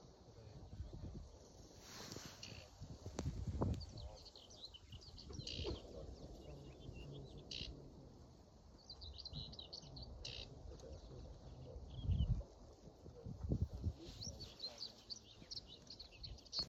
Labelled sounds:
Blyth's Reed Warbler (Acrocephalus dumetorum)